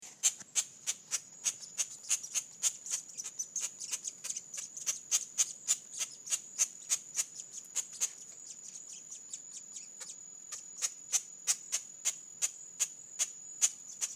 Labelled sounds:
Fiji Shrikebill (Clytorhynchus vitiensis)
- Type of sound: alarm call, begging call, call
- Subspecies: powelli
- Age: juvenile
- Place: Mt. Tumutumu Summit, Ofu, Manu'a, United States
- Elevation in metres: 480
- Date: 2016-03-19 08:00
- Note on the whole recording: This was an adult and two dependent juveniles about 5ft from me in the underbrush. The adult is scolding loudly the whole time while the juveniles higher pitched begging calls can be heard throughout in the background